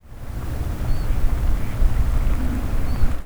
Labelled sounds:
Common Chiffchaff (Phylloscopus collybita)
- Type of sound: call
- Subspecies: tristis
- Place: Gemeinde Hard (near Hard), Bregenz, Vorarlberg, Austria
- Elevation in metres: 400
- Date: 2022-12-06 13:00
- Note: mit Vorbehalt (siehe Forum) !! eine visuelle Bestätigung für diese Aufnahme habe ich nicht! steht aber im Zusammenhang mit dieser Aufnahme: XC766083